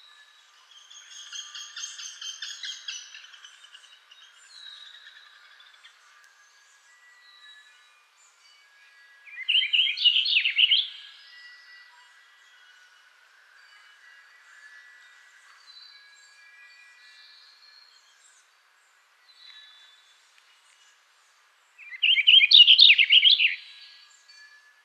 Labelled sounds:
Purple Finch (Haemorhous purpureus)
- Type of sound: song